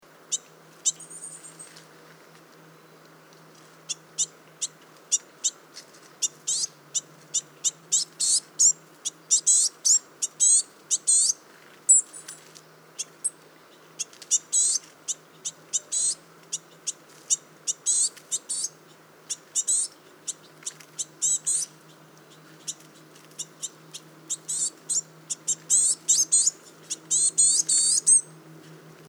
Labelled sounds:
Coal Tit (Periparus ater)
- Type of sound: call
- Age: juvenile
- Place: Garmisch-Partenkirchen (near Grainau), Upper Bavaria, Bavaria, Germany
- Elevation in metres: 1000
- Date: 2014-07-19 07:00